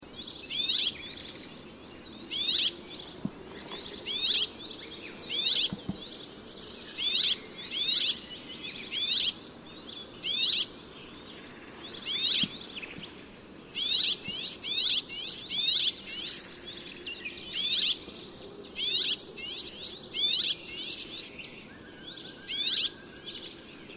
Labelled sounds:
Rock Sparrow (Petronia petronia)
- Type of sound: song
- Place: Torrent de Masquefa, Spain
- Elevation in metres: 180
- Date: 2015-05-24 08:24